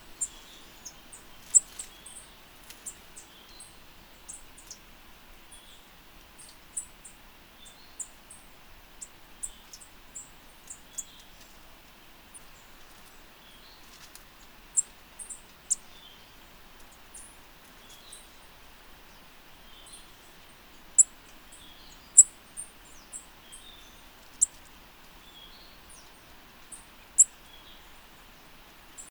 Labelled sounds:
Drab Hemispingus (Pseudospingus xanthophthalmus)
- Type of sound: call